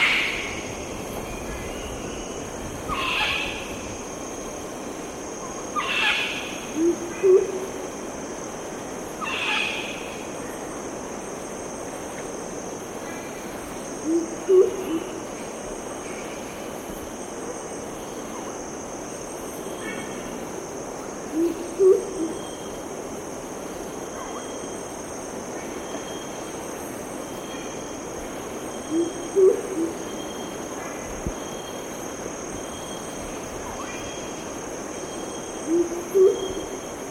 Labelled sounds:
Ivory-billed Coucal (Centropus menbeki)
- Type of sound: song